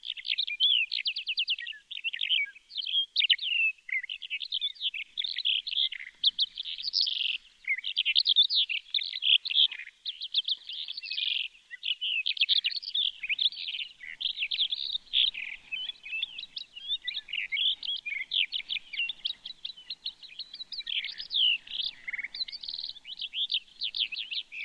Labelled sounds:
Calandra Lark (Melanocorypha calandra)
- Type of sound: song